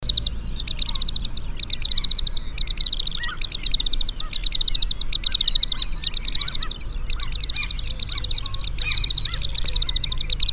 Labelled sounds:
Common Sandpiper (Actitis hypoleucos)
- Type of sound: call, song
- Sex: female, male
- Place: Dervaig, Argyll and Bute, Scotland, United Kingdom
- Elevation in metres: 0
- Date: 2009-04-26 07:04
- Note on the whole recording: Common sandpiper soundscape ... parabolic ... pair chasing around ... some traffic noise